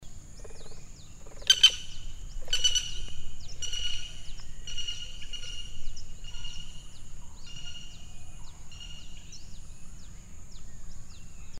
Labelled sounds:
Common Flameback (Dinopium javanense)
- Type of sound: flight call
- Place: Ko Phra Thong Island Nature Resort, Thailand
- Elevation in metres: 10
- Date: 2016-02-18 08:12
- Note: Sharp flight (alarm?) call from unseen retreating bird in forested area along roadside near resort grounds